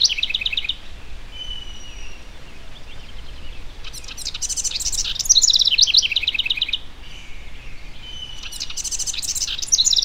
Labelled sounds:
House Wren (Troglodytes aedon)
- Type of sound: song